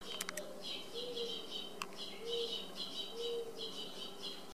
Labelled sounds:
House Finch (Haemorhous mexicanus)
- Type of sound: call
- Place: Phoenix, Maricopa County, Arizona, United States
- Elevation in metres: 340
- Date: 2014-05-02 12:44
- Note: House Finches in groups going to feeders. Mourning Dove is heard in the background. Male and female finches were feeding at the feeders. A juvenile was also seen with the pairs of finches. No filter was used for this recording